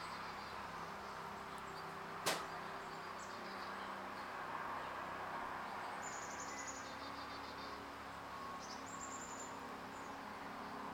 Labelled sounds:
Carolina Chickadee (Poecile carolinensis)